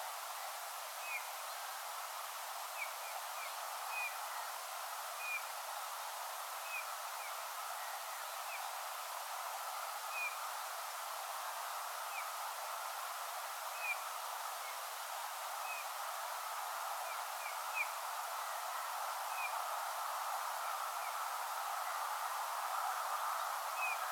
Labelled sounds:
Eurasian Bullfinch (Pyrrhula pyrrhula)
- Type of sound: call